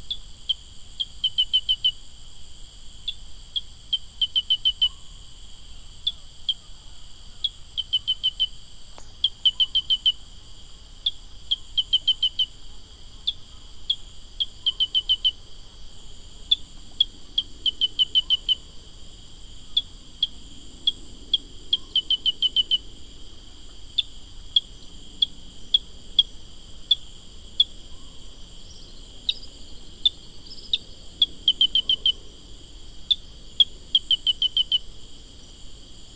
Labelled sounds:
Grey-breasted Crake (Laterallus exilis)